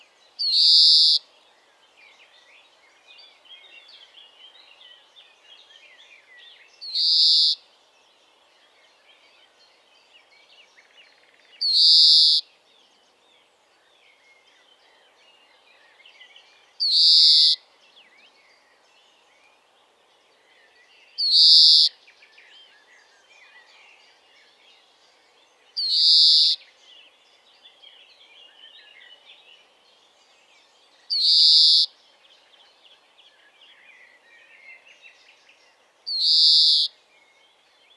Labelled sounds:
European Greenfinch (Chloris chloris)
- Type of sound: song
- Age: adult
- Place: Kreisfreie Stadt Frankfurt am Main (near Frankfurt), Darmstadt, Hessen, Germany
- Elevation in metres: 180
- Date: 2021-06-05 09:30